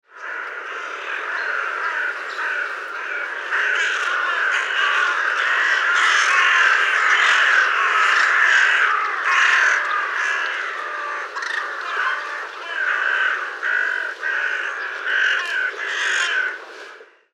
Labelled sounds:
Hooded Crow (Corvus cornix)
- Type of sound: song
- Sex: female, male
- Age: adult
- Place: Warszawa, mazowieckie, Poland
- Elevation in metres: 80
- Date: 2024-01-17 9:00
- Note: Mating flock